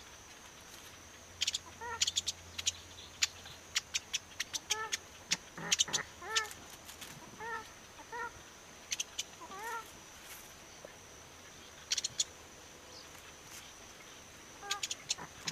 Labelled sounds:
Western Swamphen (Porphyrio porphyrio)
- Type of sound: call